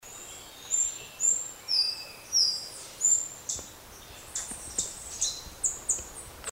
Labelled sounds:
Scaly-breasted Hummingbird (Phaeochroa cuvierii)
- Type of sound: song
- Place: Estación Biológica Las Cruces, San Vito de Coto Brus, Puntarenas, Costa Rica
- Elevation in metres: 1100
- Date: 2014-01-24 08:30